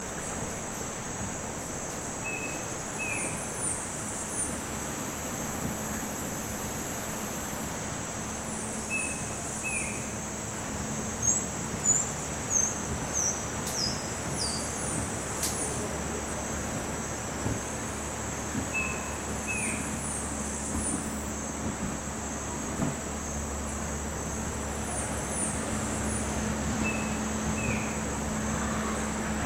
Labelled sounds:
Chestnut-backed Antbird (Poliocrania exsul)
- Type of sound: flight call
- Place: La Chocoana, Guachalito, Nuquí, Chocó, Colombia
- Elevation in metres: 10